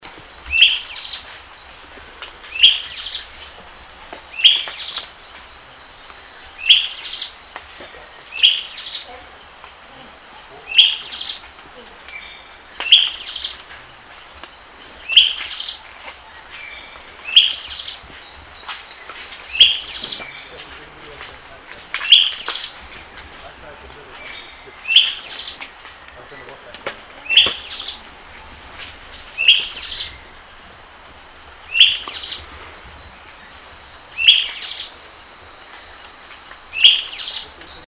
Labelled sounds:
Spot-crowned Euphonia (Euphonia imitans)
- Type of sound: song
- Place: Las Esquinas Rainforest Lodge, Puntarenas, Costa Rica
- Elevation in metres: 100
- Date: 2012-07-04
- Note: Several seen around the lodge